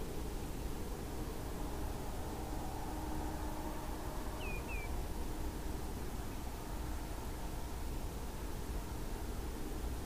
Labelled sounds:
Common Greenshank (Tringa nebularia)
- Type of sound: call
- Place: Linden, Cuijk, Noord-Brabant, Netherlands
- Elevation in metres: 10
- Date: 2021-04-30 05:12